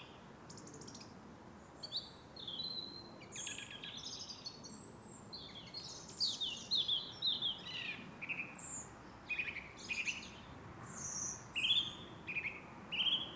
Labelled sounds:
Song Thrush (Turdus philomelos)